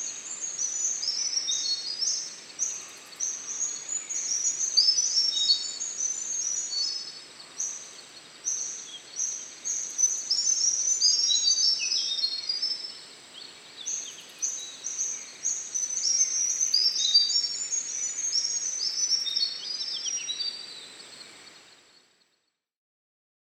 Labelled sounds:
Rufous Fantail (Rhipidura rufifrons)
- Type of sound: song